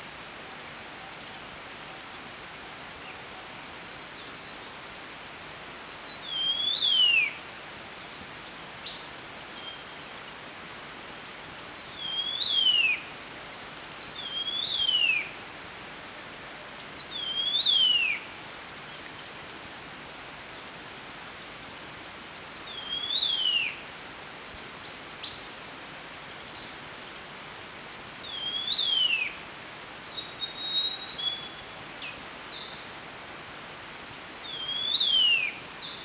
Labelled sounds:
Sunda Bush Warbler (Horornis vulcanius)
- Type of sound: song